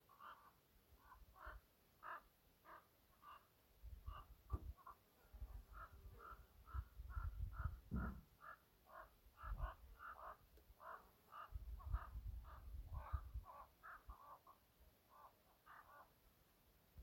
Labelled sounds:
Northern Raven (Corvus corax)
- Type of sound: flight call
- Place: San Giovanni in Fiore, Province of Cosenza, Calabria, Italy
- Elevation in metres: 950
- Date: 2021-05-09 16:05